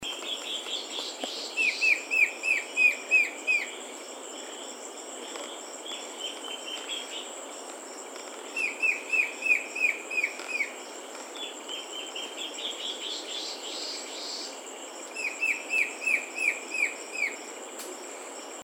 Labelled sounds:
Black-headed Antbird (Percnostola rufifrons)
- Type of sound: song
- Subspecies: rufifrons
- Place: Voltzberg, Raleighvallen National Park, Suriname
- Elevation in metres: 60
- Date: 2011-03-07 16:20
- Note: Natural song (or well after playback) one of pair moving <1m up in dense understory of short-stature, viney forest at bottom of hill